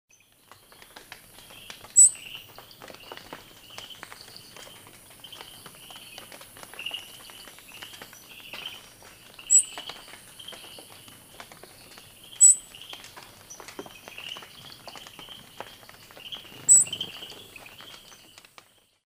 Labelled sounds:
Golden-winged Manakin (Masius chrysopterus)
- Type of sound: call
- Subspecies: coronulatus
- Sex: female
- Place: Esmeraldas: San Vicente Alto, Cordillera de Lachas, Cotacachi-Cayapas Ecological Reserve, Ecuador
- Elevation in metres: 1750
- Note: Moore et al. 2013: Bird Sounds of Ecuador DVD Last call givcen in flight